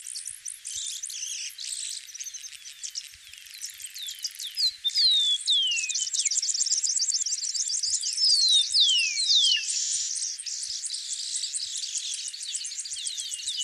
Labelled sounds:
Grassland Yellow Finch (Sicalis luteola)
- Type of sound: song